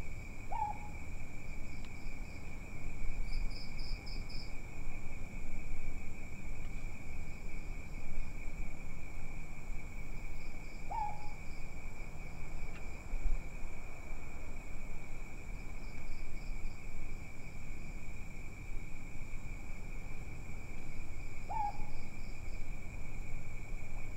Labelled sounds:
Collared Scops Owl (Otus lettia)
- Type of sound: song